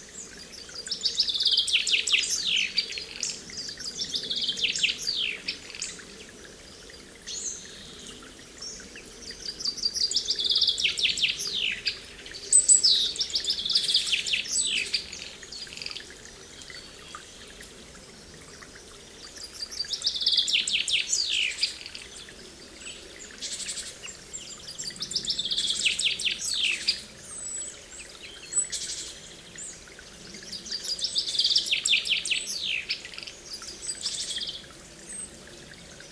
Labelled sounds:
Hawfinch (Coccothraustes coccothraustes)
- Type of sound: song